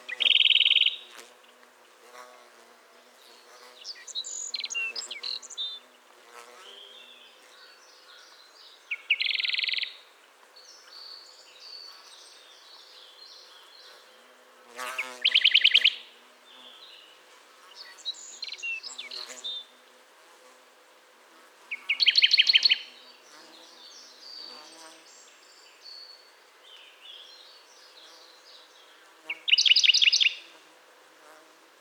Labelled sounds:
Radde's Warbler (Phylloscopus schwarzi)
- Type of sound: song